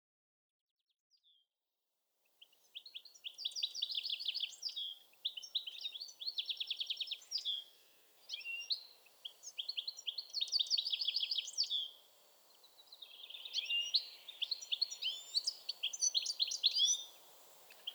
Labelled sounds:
European Goldfinch (Carduelis carduelis)
- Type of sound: song
- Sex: male
- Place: Sandvika, Stange, Norway
- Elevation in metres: 120
- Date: 2013-04-19 16:00